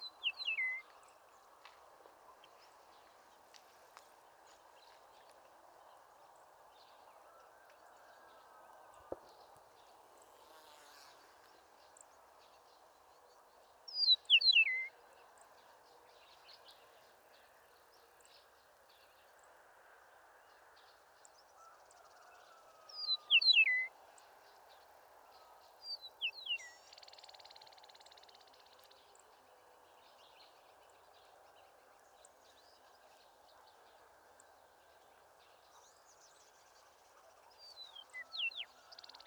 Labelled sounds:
Eastern Meadowlark (Sturnella magna)
- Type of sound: song
- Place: San agustin Etla, Pequeña colina, Mexico
- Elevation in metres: 1700
- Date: 2022-01-02 08:30